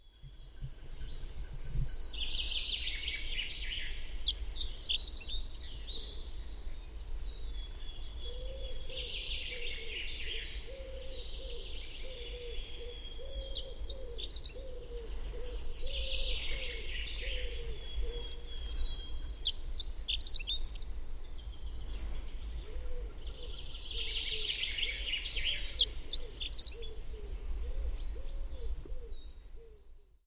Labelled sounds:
Dunnock (Prunella modularis)
- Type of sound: song
- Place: Jönköping, Jönköpings län, Sweden
- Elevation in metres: 220
- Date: 2014-04-18 10:00